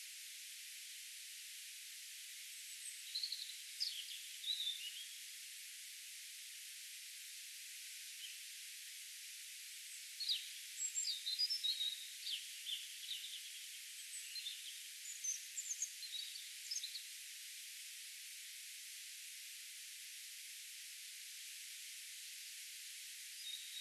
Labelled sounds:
European Robin (Erithacus rubecula)
- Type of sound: song